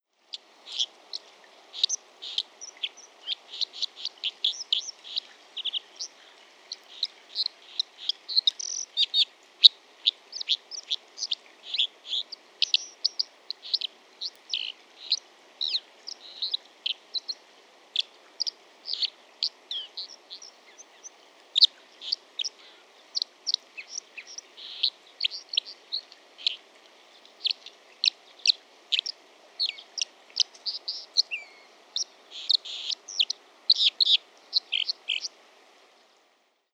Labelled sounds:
White-throated Dipper (Cinclus cinclus)
- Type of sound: song
- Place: Lycksele Municipality, Västerbottens län, Sweden
- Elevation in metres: 220
- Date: 2022-03-15 09:00